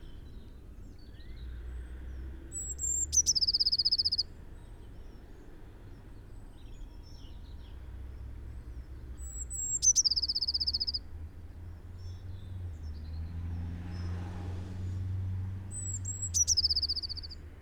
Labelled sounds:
Eurasian Blue Tit (Cyanistes caeruleus)
- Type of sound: call, song
- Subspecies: obscurus
- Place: Great Britain (near Helperthorpe), North Yorkshire, England, United Kingdom
- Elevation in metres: 80
- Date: 2019-02-11 07:17
- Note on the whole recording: Blue tit song ... call ... not filtered ... parabolic ... background noise ... some high pitched calls in there